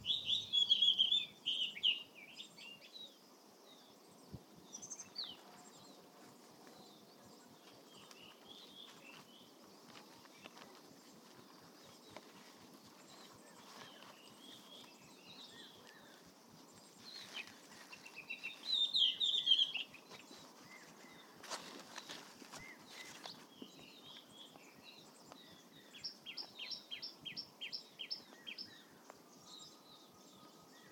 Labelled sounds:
Spiny Babbler (Turdoides nipalensis)
- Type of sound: song